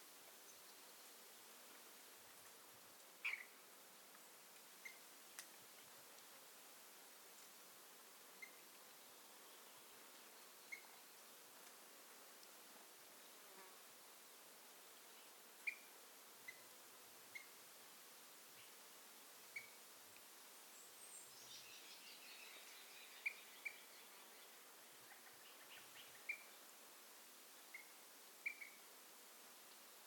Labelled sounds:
Ash-throated Flycatcher (Myiarchus cinerascens)
- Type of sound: call